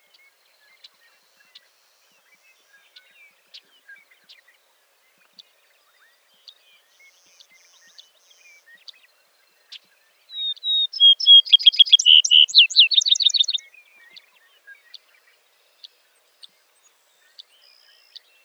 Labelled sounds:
Vesper Sparrow (Pooecetes gramineus)
- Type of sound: song